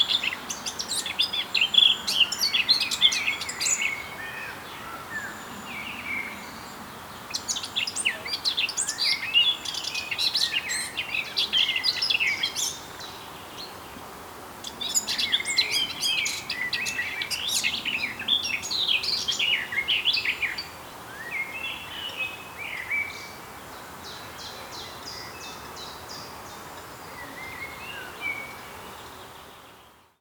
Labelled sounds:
Garden Warbler (Sylvia borin)